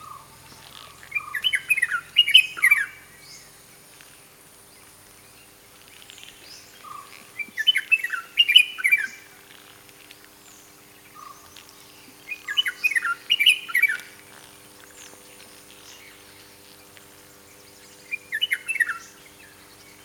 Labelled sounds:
Red-whiskered Bulbul (Pycnonotus jocosus)
- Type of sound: song
- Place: Kakkadampoyil, Malappuram, Kerala, India
- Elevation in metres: 650
- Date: 2014-12-20 15:10